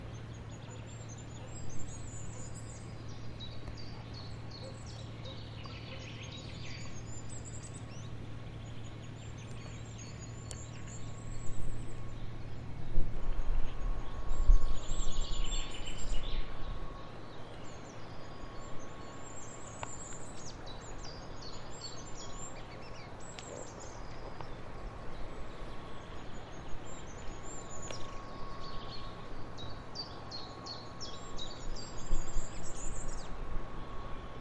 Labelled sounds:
Goldcrest (Regulus regulus)
- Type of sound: song
- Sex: male
- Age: adult
- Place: Peine (near Edemissen), Niedersachsen, Germany
- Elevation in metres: 60
- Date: 2021-04-04 12:30